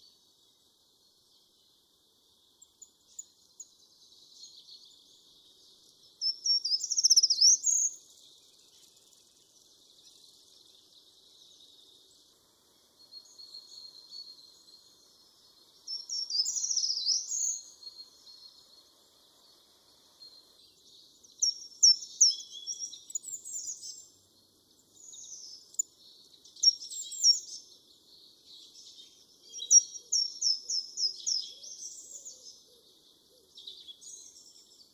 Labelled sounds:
Short-toed Treecreeper (Certhia brachydactyla)